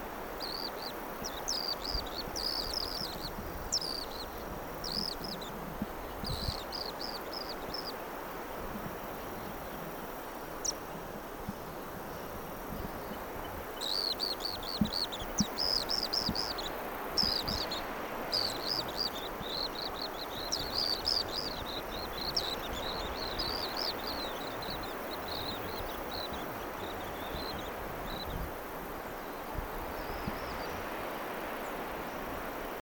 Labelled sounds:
Grey-rumped Swift (Chaetura cinereiventris)
- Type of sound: call